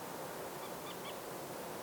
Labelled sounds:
Common Moorhen (Gallinula chloropus)
- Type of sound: flight call
- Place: Amersfoort, Amersfoort, Utrecht, Netherlands
- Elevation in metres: 20
- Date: 2019-06-13 01:17
- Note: flying over, calling several times, the loudest call is placed here